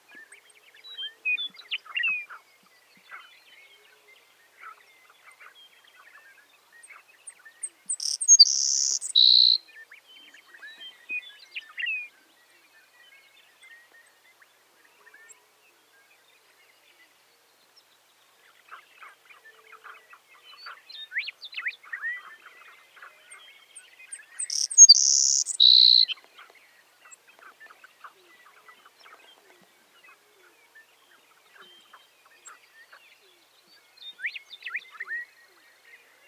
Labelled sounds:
Savannah Sparrow (Passerculus sandwichensis)
- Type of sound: song